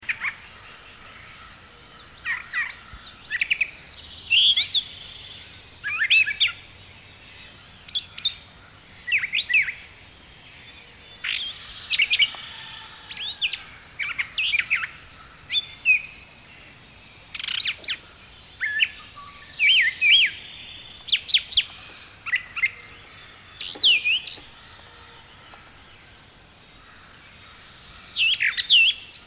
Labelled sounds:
Brown Thrasher (Toxostoma rufum)
- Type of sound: song
- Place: Harmony (near Panama), Chautauqua County, New York. Watts Flats Wildlife management Area, United States
- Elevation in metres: 440
- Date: 2016-05-21 08:00
- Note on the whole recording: 3db boost used. No noise reduction used